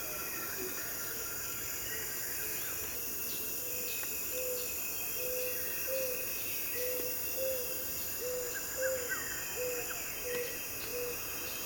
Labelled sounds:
Narina Trogon (Apaloderma narina)
- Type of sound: song